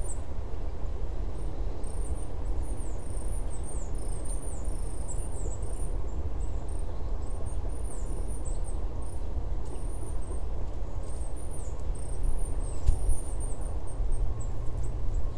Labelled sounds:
Eurasian Treecreeper (Certhia familiaris)
- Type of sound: call